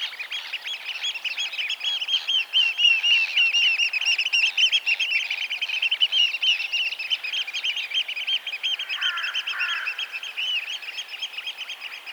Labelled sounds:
Eurasian Oystercatcher (Haematopus ostralegus)